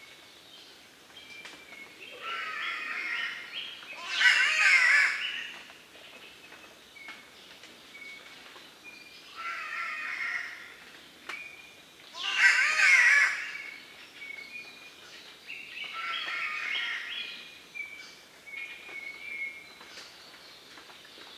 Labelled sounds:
Spotted Catbird (Ailuroedus maculosus)
- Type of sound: song